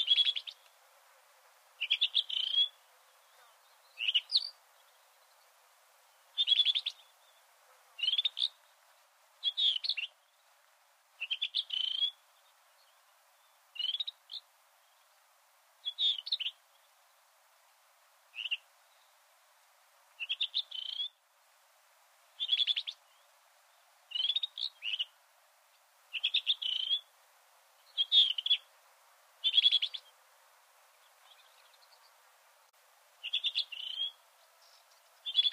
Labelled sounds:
Rufous-tailed Scrub Robin (Cercotrichas galactotes)